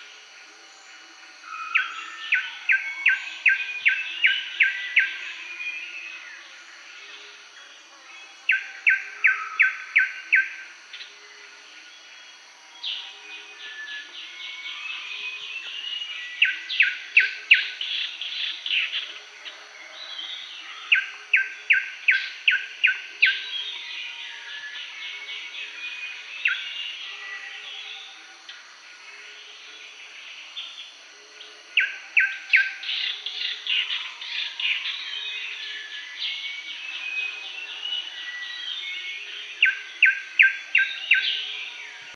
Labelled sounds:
Pin-striped Tit-Babbler (Mixornis gularis)
- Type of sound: song